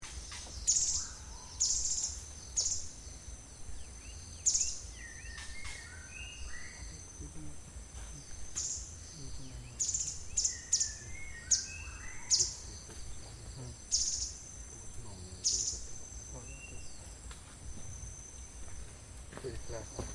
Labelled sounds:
Grey-headed Canary-flycatcher (Culicicapa ceylonensis)
- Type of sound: alarm call
- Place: Teak plantation, Vientiane Prefecture, Laos
- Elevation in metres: 200
- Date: 2018-11-10 18:30
- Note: Same male as XC491046, seven cut